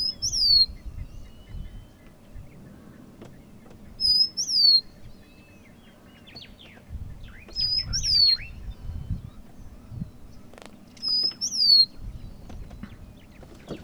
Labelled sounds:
Rufous-naped Lark (Mirafra africana)
- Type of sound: call